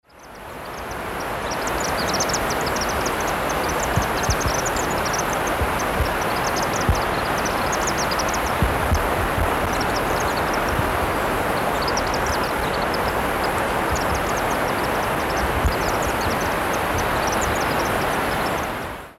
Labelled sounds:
Sick's Swift (Chaetura meridionalis)
- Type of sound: call
- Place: Jujuy: 1 km N PN Calilegua: Bananal, Argentina
- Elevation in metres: 600
- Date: 2000-02-19 18:50
- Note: Tape ref.: B: 207-212